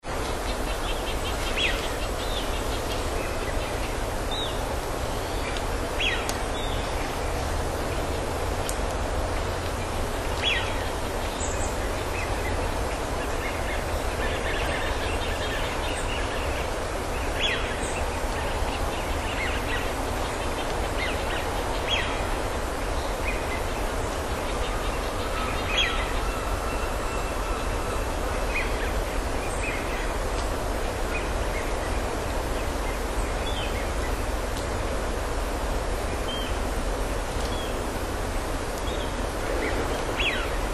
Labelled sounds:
Eurasian Wigeon (Mareca penelope)
- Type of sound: call
- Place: Witty's Lagoon, Metchosin, British Columbia, Canada
- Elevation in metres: 10
- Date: 2012-01-06 12:00